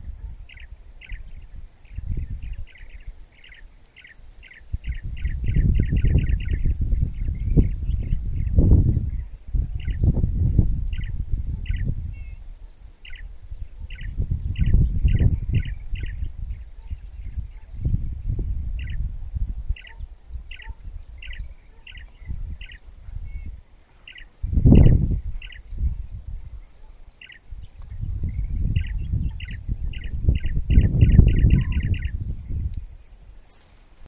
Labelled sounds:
Little Rush Warbler (Bradypterus baboecala)
- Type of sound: song